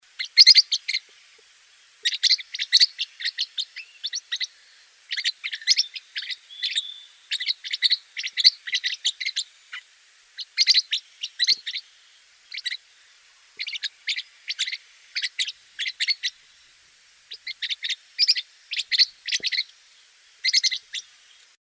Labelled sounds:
Yellow-faced Parrotlet (Forpus xanthops)
- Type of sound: call
- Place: above Balsas, Cajamarca, Peru
- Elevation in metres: 1100
- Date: 2010-12-20